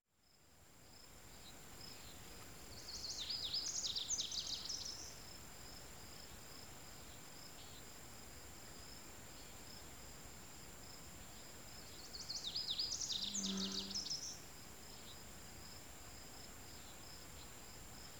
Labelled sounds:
Lazuli Bunting (Passerina amoena)
- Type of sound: song
- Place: Carrizo Canyon, Baca County, Colorado, United States
- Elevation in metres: 1500
- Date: 2016-06-09 19:38